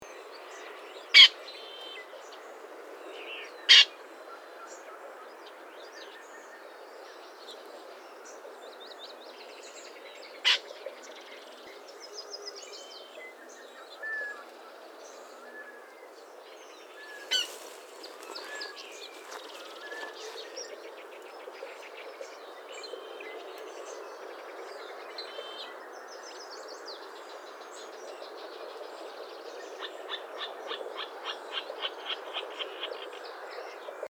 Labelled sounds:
Virginia Rail (Rallus limicola)
- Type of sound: alarm call
- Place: Arivaca Cienega, Pima Co., Arizona, United States
- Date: 2009-05-22 11:00